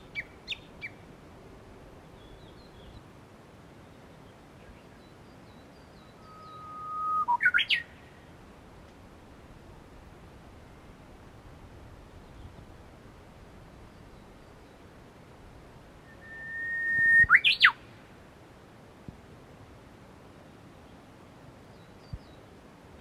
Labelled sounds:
Japanese Bush Warbler (Horornis diphone)
- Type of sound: song